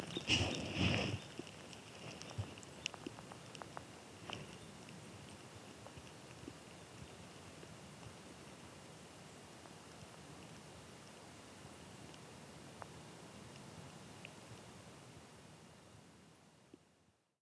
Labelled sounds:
Red Crossbill (Loxia curvirostra)
- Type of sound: flight call
- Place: Naturpark Stromberg-Heuchelberg, Baden-Württemberg, Germany
- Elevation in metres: 280
- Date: 2020-11-20 15:38
- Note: Type N8. Low flight over mixed forest. HIgh-pass filter 75 Hz 48 dB, 400 Hz 6 dB